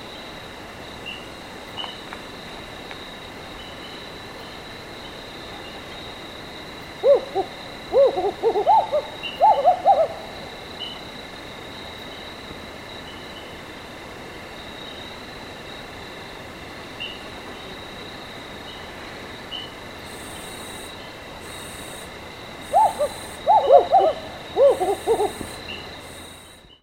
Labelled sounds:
African Wood Owl (Strix woodfordii)